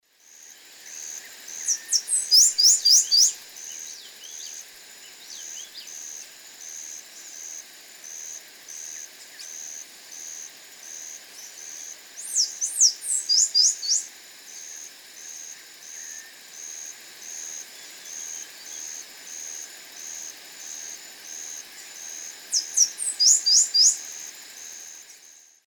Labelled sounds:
Black-capped Sparrow (Arremon abeillei)
- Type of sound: song
- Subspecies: nigriceps
- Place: Zamora-Chinchipe: Río Mayo, Ecuador
- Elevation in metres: 700